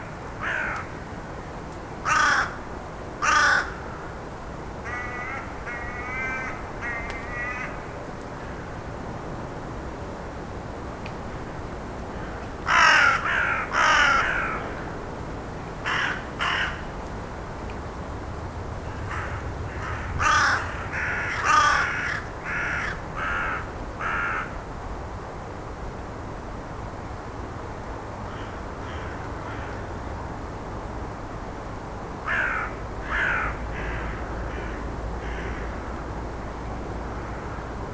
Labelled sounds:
Hooded Crow (Corvus cornix)